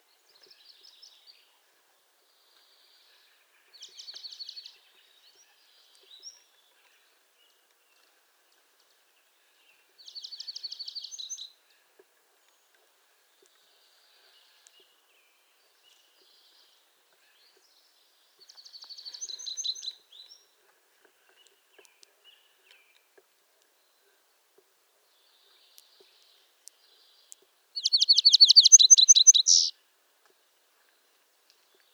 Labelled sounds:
Yellow-eyed Junco (Junco phaeonotus)
- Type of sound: song